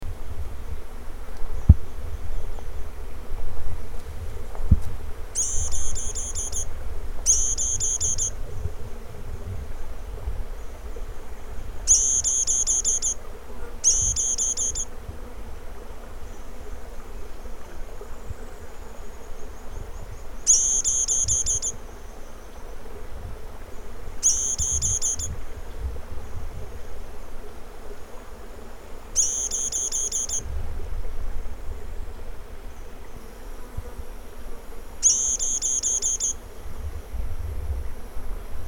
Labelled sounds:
White-throated Hummingbird (Leucochloris albicollis)
- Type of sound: song
- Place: Forestal Belga (Cruce Caballero), San Pedro, Misiones, Argentina
- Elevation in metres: 420
- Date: 2019-10-10 08:00
- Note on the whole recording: BLL512-47 "AVES ARGENTINAS/AOP Inventario Fauna"